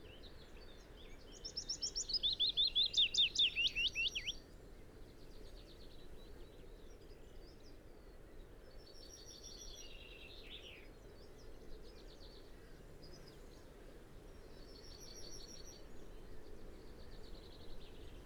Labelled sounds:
Willow Warbler (Phylloscopus trochilus)
- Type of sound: song
- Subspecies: trochilus
- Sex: male
- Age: adult
- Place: Ryedale District (near West Lutton), North Yorkshire, England, United Kingdom
- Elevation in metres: 90
- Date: 2022-05-07 08:41